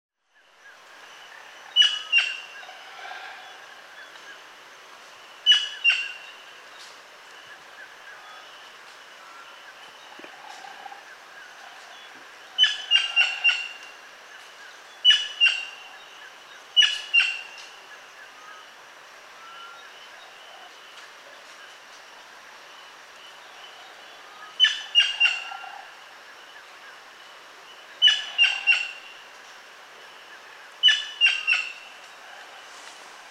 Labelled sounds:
Blue-breasted Kingfisher (Halcyon malimbica)
- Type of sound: call
- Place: Mad Man's crossing, Jimbe drainage, North-western province, Zambia
- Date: 2019-09-22 05:45